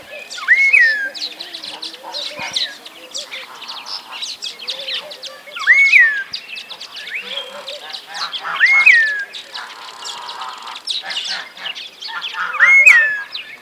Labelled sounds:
Red-winged Starling (Onychognathus morio)
- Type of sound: call
- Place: Potchefstroom, Southern DC, North West, South Africa
- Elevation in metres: 1300
- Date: 2019-02-19 07:00